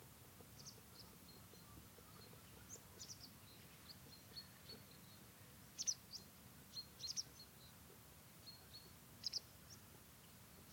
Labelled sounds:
White Wagtail (Motacilla alba)
- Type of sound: flight call
- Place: Kalmthout, Antwerpen, Vlaanderen, Belgium
- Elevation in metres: 20
- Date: 2020-10-07 02:00